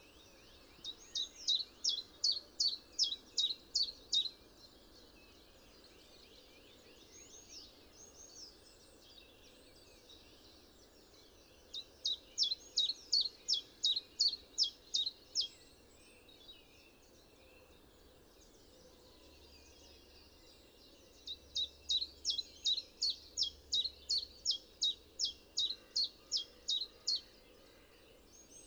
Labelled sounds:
Common Chiffchaff (Phylloscopus collybita)
- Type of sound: drumming, song
- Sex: male
- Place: Saint-Servant, Morbihan, Bretagne, France
- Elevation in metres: 40
- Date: 2022-03-31 07:30